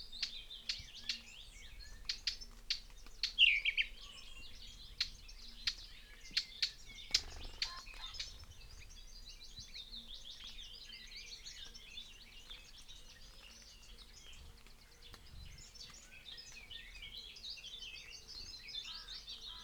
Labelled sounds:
Eurasian Blackcap (Sylvia atricapilla)